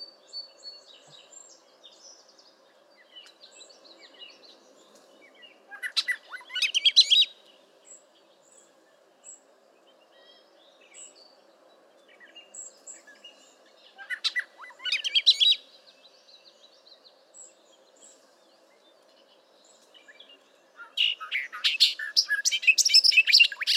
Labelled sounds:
Bobolink (Dolichonyx oryzivorus)
- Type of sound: song